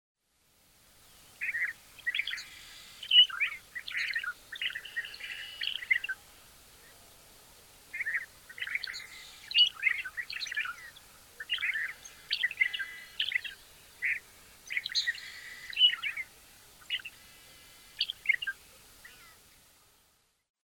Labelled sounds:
Mourning Sierra Finch (Rhopospina fruticeti)
- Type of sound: song
- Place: Alrededores de Puerto Madryn, Chubut, Argentina
- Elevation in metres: 15
- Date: 2003-11-28